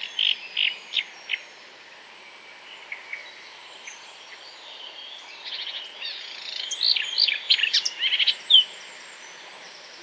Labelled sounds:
Marsh Warbler (Acrocephalus palustris)